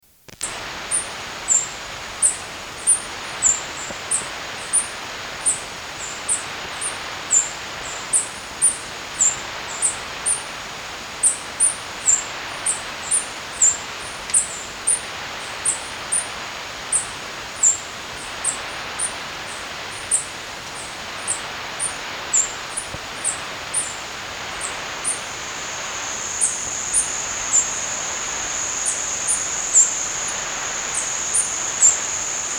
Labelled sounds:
Tooth-billed Hummingbird (Androdon aequatorialis)
- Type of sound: song
- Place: Narino; El Pangan Nature Reserve, near Junin, Colombia
- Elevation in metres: 600
- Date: 2008-02-21
- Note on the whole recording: Previously published on AVoCet as AV10386. Certainty: 100%. ID determined by: seen well. GPS: wikimapia